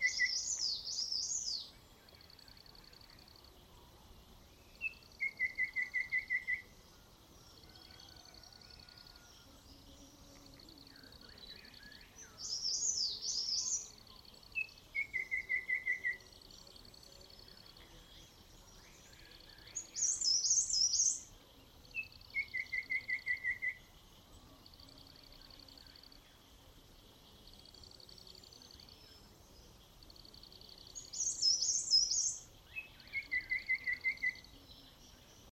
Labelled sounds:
Golden Babbler (Cyanoderma chrysaeum)
- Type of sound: call